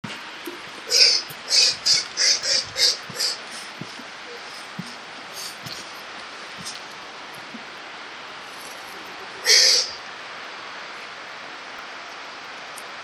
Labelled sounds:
Black Vulture (Coragyps atratus)
- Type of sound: song
- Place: Parque do Caracol, Canela, Rio Grande do Sul, state, Brazil
- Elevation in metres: 700
- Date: 2018-03-07 11:25
- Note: Parecia um canto de acasalamento. Era uma interação amistosa entre duas aves